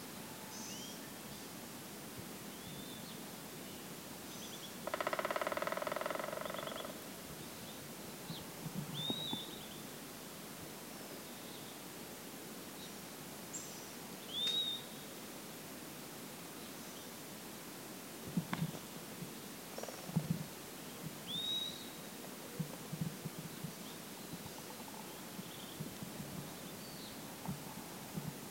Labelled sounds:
Guayaquil Woodpecker (Campephilus gayaquilensis)
- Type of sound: drumming